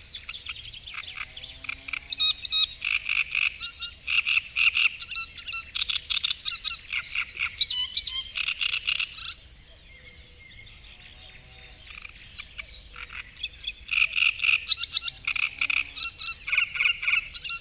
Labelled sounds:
Marsh Frog (Pelophylax ridibundus)
- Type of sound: advertisement call